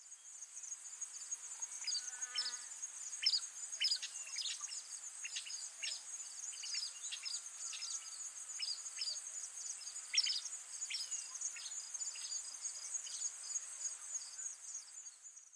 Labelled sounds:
Little Bee-eater (Merops pusillus)
- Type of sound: call
- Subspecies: pusillus
- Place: Simal, Fatick, Senegal
- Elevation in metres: 10
- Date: 2015-12-31 18:00
- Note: Two or three birds calling